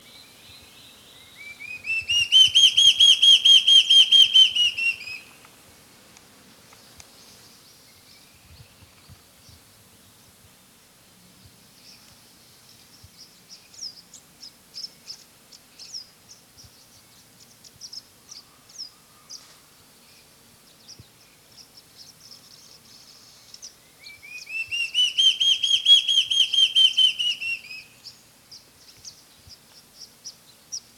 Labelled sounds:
Large-tailed Antshrike (Mackenziaena leachii)
- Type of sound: song
- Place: Intervales National Park, Sao Paulo, Brazil
- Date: 2004-08-06 17:00
- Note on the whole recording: ID certainty 100%. (Archiv. tape 332 side A track 38 seq. B)